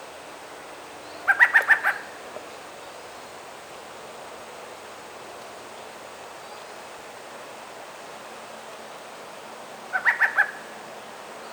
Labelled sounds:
Maroon Oriole (Oriolus traillii)
- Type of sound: song
- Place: Dizang Temple, Puli Township, Nantou County, Taiwan
- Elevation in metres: 460
- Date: 2018-03-04 17:08
- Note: Adult male seen well. ~5m. Tascam DR100 MKIII+Rode NTG3